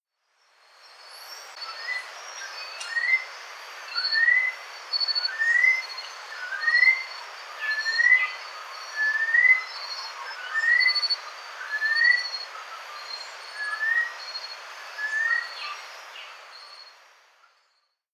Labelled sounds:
Uniform Crake (Amaurolimnas concolor)
- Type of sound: call
- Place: Bosque El Algarrobo, Vereda San Pedro, Tamara, Casanare, Colombia
- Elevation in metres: 600
- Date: 2015-03-22 06:10